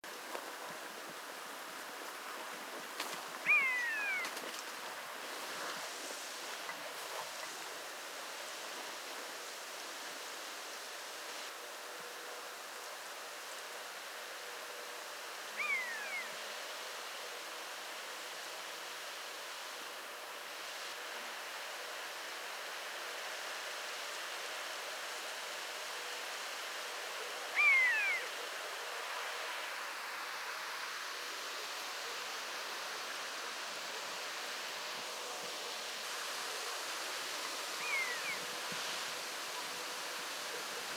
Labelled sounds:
Common Buzzard (Buteo buteo)
- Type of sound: call
- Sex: male
- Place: Gmina Urszulin, Włodawa County, Lublin Voivodeship, Poland
- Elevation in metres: 160
- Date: 2013-01-12 12:49
- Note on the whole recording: Autumn call by sitting bird - two year old bird taking on own territory - calling on the evening taking night roosting place